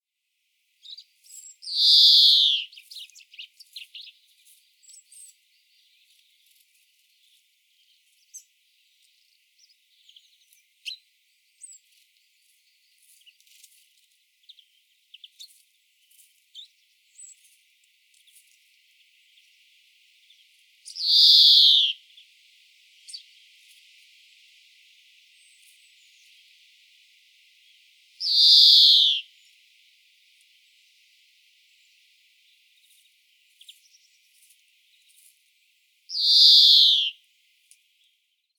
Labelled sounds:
European Greenfinch (Chloris chloris)
- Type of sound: song
- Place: Heide-Ruesdorf, Dithmarschen, Schleswig-Holstein, Germany
- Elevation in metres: 7
- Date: 2013-03-02 08:00
- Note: In my garden. Sound was trapped